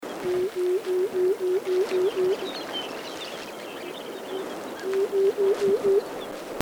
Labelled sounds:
Pectoral Sandpiper (Calidris melanotos)
- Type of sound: flight display
- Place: Gaswell Road, Barrow, North Slope Borough, Alaska, United States
- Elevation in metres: 0
- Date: 2015-06-12 12:01